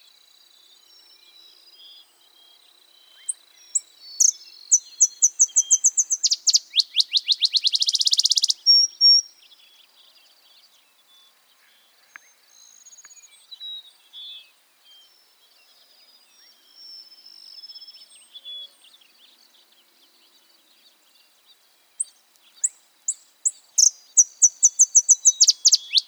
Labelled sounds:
Botteri's Sparrow (Peucaea botterii)
- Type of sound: song